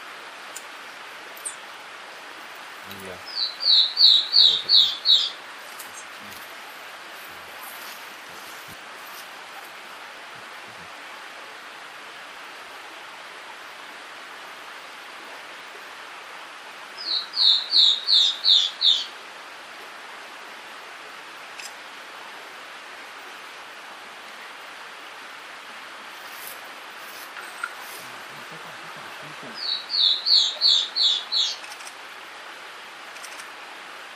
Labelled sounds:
Star-throated Antwren (Rhopias gularis)
- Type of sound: song